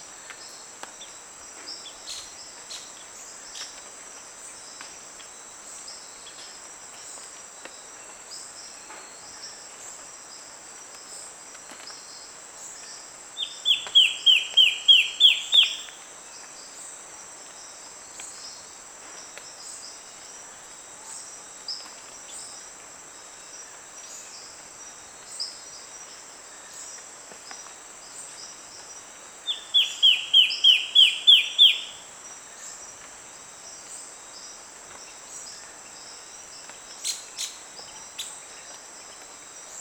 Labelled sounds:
Stub-tailed Antbird (Sipia berlepschi)